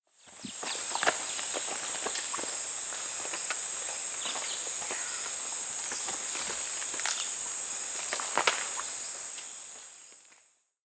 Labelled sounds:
Blue-chinned Sapphire (Chlorestes notata)
- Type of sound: song
- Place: Roura, Beauséjour, French Guiana
- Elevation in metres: 110
- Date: 2020-04-19 18:00